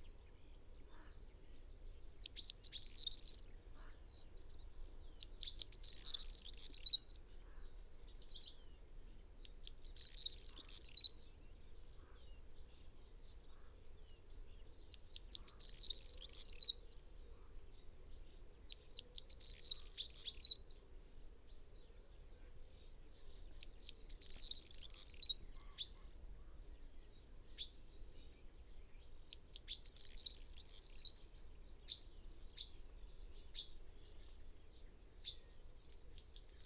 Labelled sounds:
Corn Bunting (Emberiza calandra)
- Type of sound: song